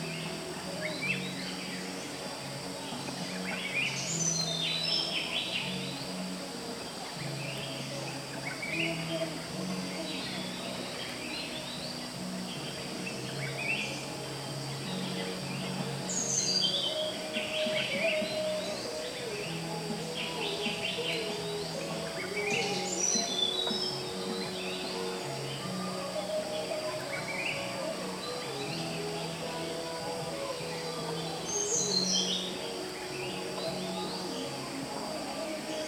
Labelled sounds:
Hainan Blue Flycatcher (Cyornis hainanus)
- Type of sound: song